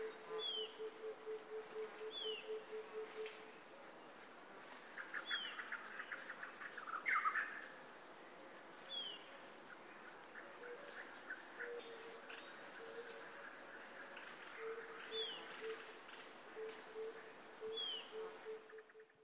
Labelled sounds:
Ussher's Flycatcher (Muscicapa ussheri)
- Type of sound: call
- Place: Forêt classée du Mont Tonkoui, Man, Montagnes District, Ivory Coast
- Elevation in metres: 1100
- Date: 2022-01-26 16:00
- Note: From the top of a bare tree